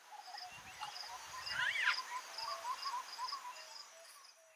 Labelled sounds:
Bronze-tailed Starling (Lamprotornis chalcurus)
- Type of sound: call
- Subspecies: chalcurus
- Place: Diembéring, Oussouye, Casamance, Senegal
- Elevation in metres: 5
- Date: 2016-10-15 10:30